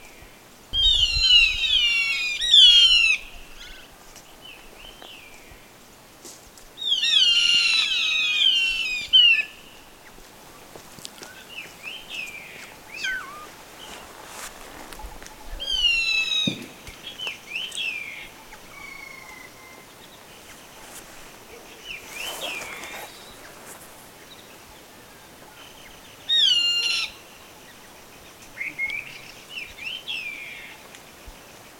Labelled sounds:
White-throated Laughingthrush (Pterorhinus albogularis)
- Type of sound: call
- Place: North slope Mandala Pass, India
- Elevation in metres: 2500
- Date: 2017-02-27 07:00
- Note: At least 25 birds foraging at edge of field, 10 km north of Mandala Pass